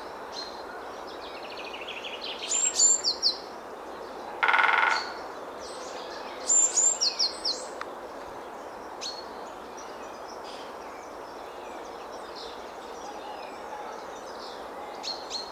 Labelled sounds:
Eurasian Blue Tit (Cyanistes caeruleus)
- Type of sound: song